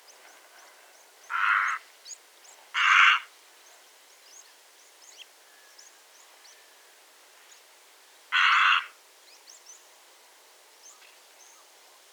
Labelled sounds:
Little Egret (Egretta garzetta)
- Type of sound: flight call
- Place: Saint-Quentin-en-Tourmont, Somme, Hauts-de-France, France
- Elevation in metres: 10
- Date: 2019-01-01 13:00